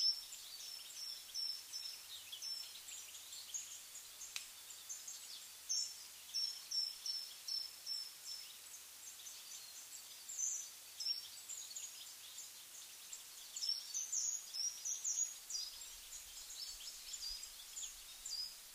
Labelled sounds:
Short-toed Treecreeper (Certhia brachydactyla)